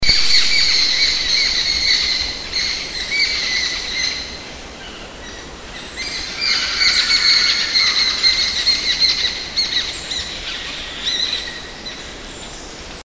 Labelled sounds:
Jungle Babbler (Argya striata)
- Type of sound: call
- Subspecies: striata
- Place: Jim Corbett National Park, Uttarkhand, India
- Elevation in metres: 600
- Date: 2011-03-04